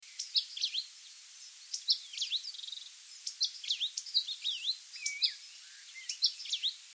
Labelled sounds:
Claudia's Leaf Warbler (Phylloscopus claudiae)
- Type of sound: call
- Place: Mian shan, Shanxi province, China
- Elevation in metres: 1600
- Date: 2006-05-05 06:00